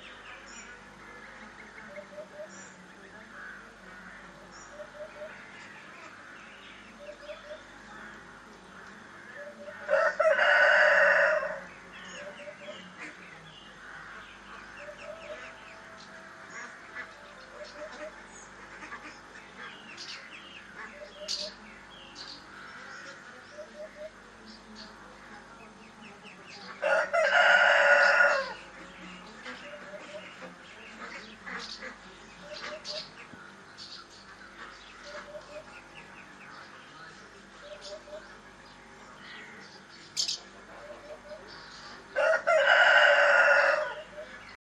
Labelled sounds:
Eurasian Hoopoe (Upupa epops)
- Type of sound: song